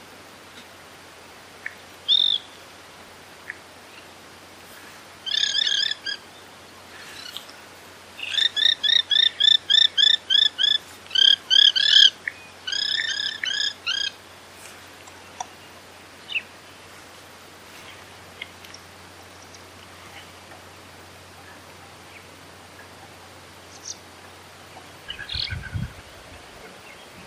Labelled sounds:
White Woodpecker (Melanerpes candidus)
- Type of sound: call, song
- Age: adult
- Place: Santa Rita do Novo Destino, Goiás, Chácara Jayrson, Brazil
- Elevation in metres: 500
- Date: 2022-06-10 9:48